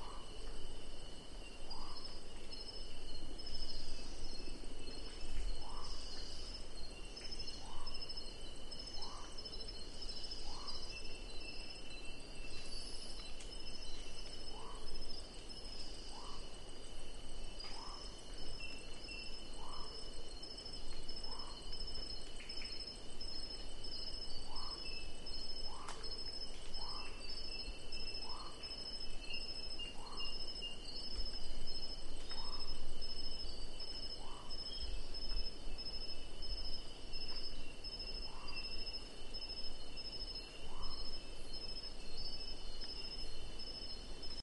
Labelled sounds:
Blackish Nightjar (Nyctipolus nigrescens)
- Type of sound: call